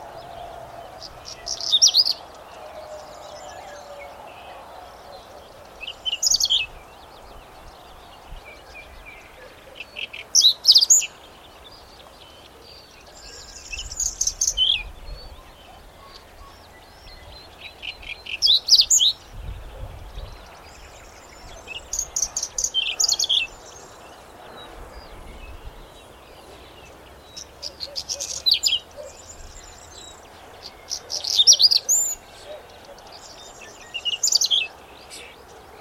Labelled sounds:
Whinchat (Saxicola rubetra)
- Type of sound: song